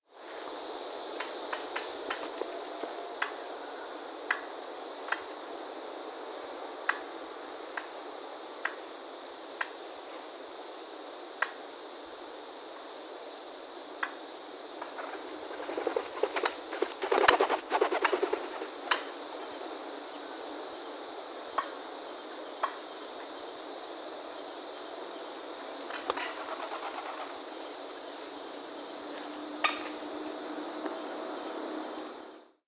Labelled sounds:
Crimson-bellied Woodpecker (Campephilus haematogaster)
- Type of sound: call
- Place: Abra Patricia road, San Martín, Peru
- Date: 2007-12-31 11:45
- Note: ID certainty 100%. (Archiv. tape 524 side A track 43 seq. A)